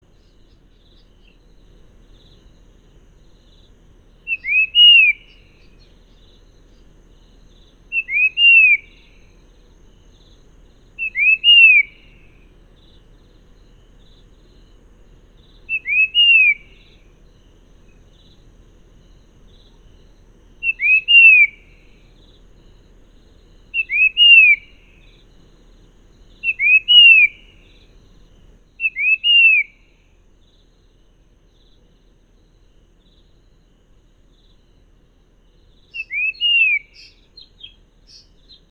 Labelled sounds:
Puff-throated Babbler (Pellorneum ruficeps)
- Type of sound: call
- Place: Chorla Ghats, Goa, India
- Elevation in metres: 0
- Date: 2007-10-08